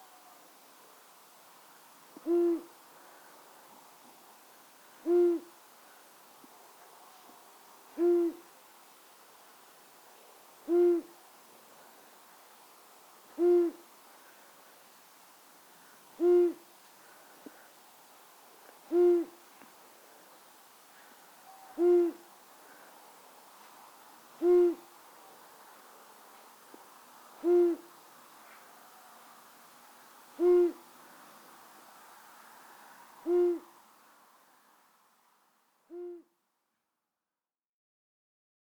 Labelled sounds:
Long-eared Owl (Asio otus)
- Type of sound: song